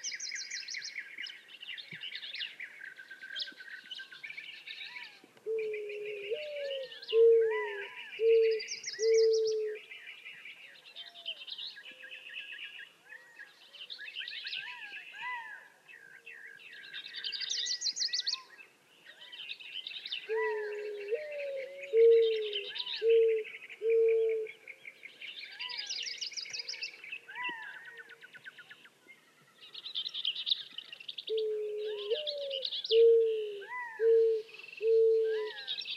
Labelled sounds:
Mourning Dove (Zenaida macroura)
- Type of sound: song